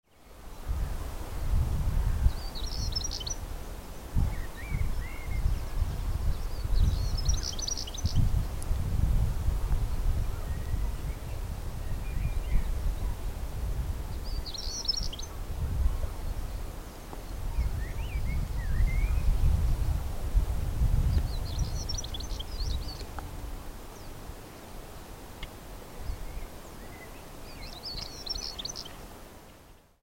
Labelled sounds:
European Stonechat (Saxicola rubicola)
- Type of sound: song
- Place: Langenholte, Zwolle, Overijssel, Netherlands
- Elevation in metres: 0
- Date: 2014-04-19 11:30